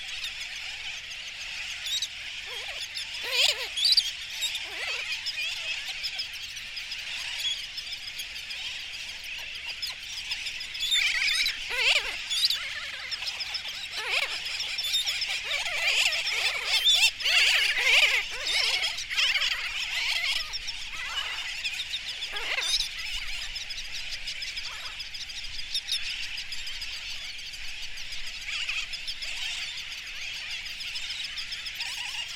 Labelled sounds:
Sooty Tern (Onychoprion fuscatus)
- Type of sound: call